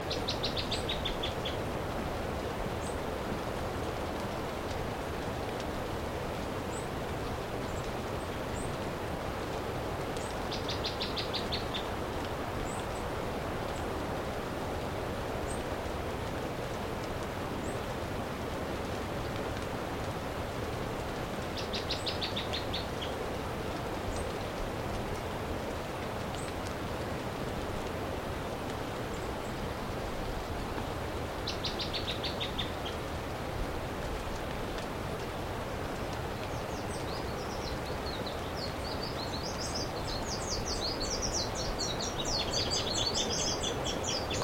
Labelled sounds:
White-throated Tyrannulet (Mecocerculus leucophrys)
- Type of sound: song
- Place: PNN Chingaza, Sector monteredonde, Colombia
- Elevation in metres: 2800
- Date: 2005-06-20 5:51